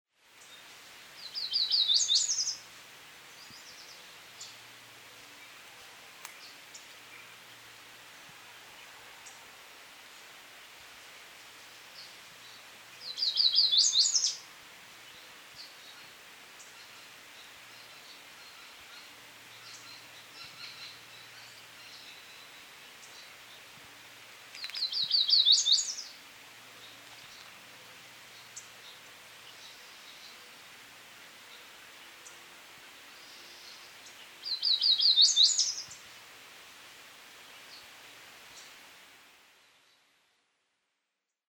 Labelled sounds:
American Yellow Warbler (Setophaga aestiva)
- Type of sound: song
- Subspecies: sonorana
- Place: Deadhorse Ranch State Park, Yavapai Co., Arizona, United States
- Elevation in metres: 950
- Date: 2011-04-30 09:42